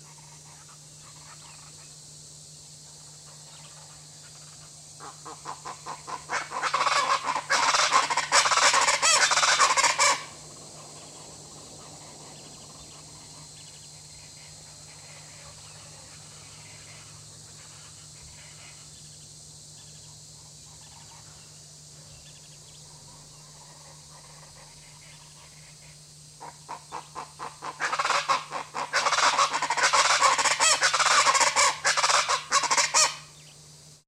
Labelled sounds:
West Mexican Chachalaca (Ortalis poliocephala)